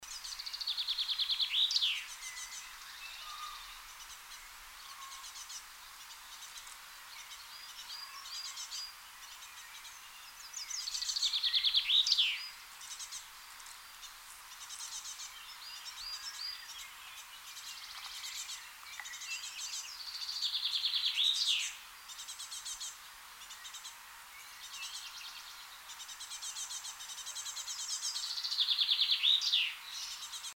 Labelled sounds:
Common Chaffinch (Fringilla coelebs)
- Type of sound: song
- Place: Bavaria (near Garmisch-Partenkirchen), Oberbayern, Bayern, Germany
- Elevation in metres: 800
- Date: 2017-05-18 17:00